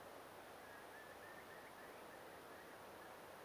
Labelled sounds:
Eurasian Curlew (Numenius arquata)
- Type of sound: nocturnal flight call
- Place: Merville-Franceville-Plage, Calvados, Normandie, France
- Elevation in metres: 10
- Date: 2020-04-08 04:40